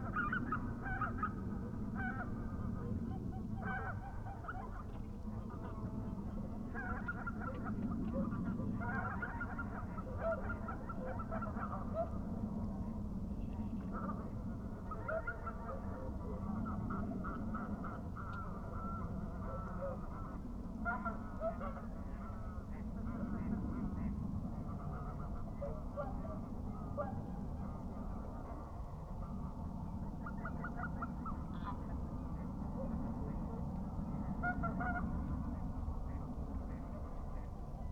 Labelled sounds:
Taiga Bean Goose (Anser fabalis)